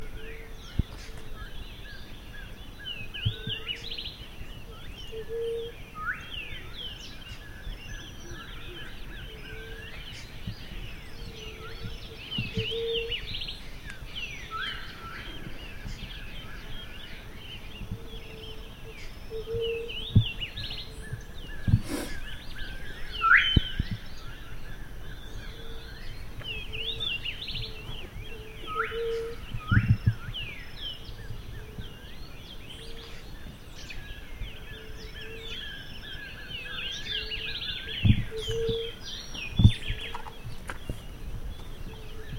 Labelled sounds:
White-tipped Dove (Leptotila verreauxi)
- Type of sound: song
- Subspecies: decolor
- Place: Via Achima/Los Corrales, near Reserva Jorupe (sharp S-curve), Macara, Loja, Ecuador
- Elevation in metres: 884
- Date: 2020-02-08 07:31